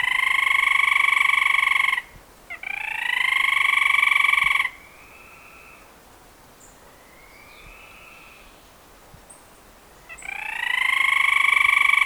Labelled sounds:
Pale-bellied Tapaculo (Scytalopus griseicollis)